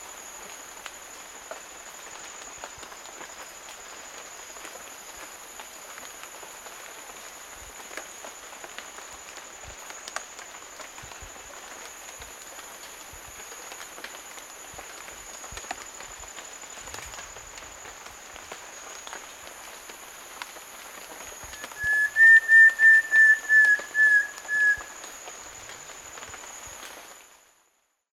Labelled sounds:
Streak-chested Antpitta (Hylopezus perspicillatus)
- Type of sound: song